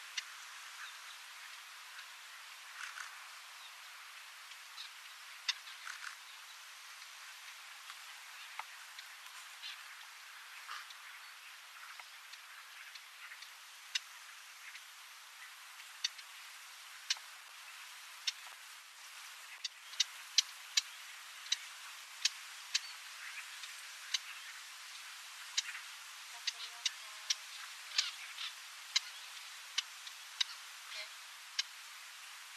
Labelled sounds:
Eastern Olivaceous Warbler (Iduna pallida)
- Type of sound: call